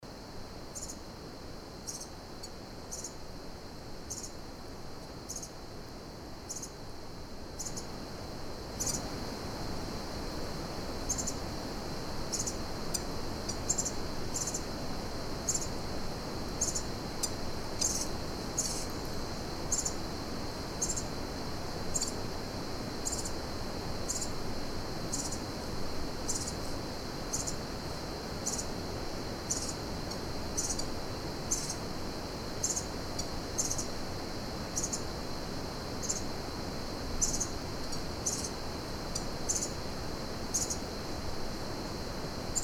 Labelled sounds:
Grass-green Tanager (Chlorornis riefferii)
- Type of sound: begging call
- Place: Concepcion, About two km from Apalla Village Junín, Peru
- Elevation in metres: 3000
- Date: 2011-01-09 10:00
- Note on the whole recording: Recording amplified by 10 dB and noise from the river is reduced a bit